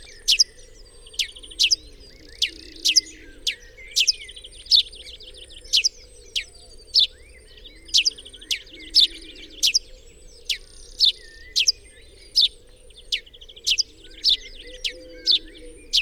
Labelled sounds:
Eurasian Tree Sparrow (Passer montanus)